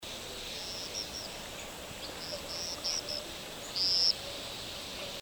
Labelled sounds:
Neotropical Palm Swift (Tachornis squamata)
- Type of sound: flight call
- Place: Playón Finca San Jorge - Rio Bodoquero / Morelia, Caquetá, Colombia
- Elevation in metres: 240
- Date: 2022-01-01 08:30